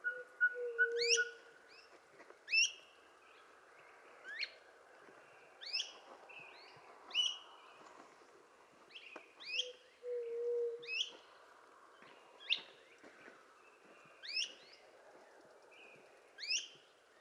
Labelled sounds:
Nutting's Flycatcher (Myiarchus nuttingi)
- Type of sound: dawn song